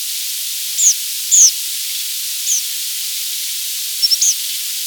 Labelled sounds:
Tree Pipit (Anthus trivialis)
- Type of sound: flight call
- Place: Grabels, Hérault, Occitanie, France
- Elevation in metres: 60
- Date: 2017-04-06 07:30